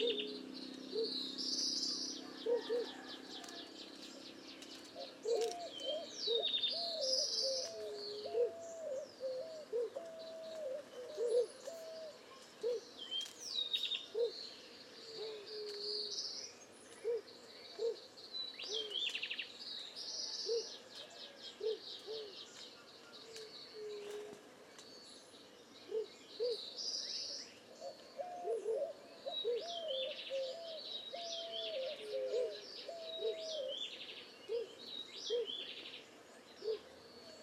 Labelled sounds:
Russet-crowned Motmot (Momotus mexicanus)